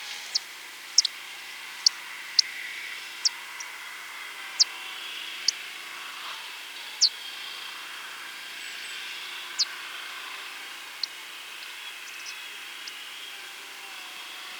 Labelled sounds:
Yellowhammer (Emberiza citrinella)
- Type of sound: flight call, various calls
- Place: Buc, Yvelines, Île-de-France, France
- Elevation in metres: 150
- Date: 2019-09-01 07:00